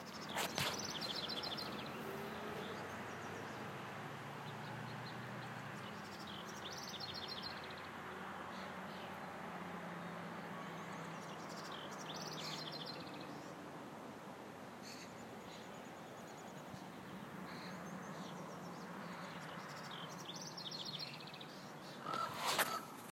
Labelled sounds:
House Wren (Troglodytes aedon)
- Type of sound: song
- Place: Fraser Valley E (near Abbotsford), Fraser Valley, British Columbia, Canada
- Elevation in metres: 10
- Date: 2019-06-12 09:00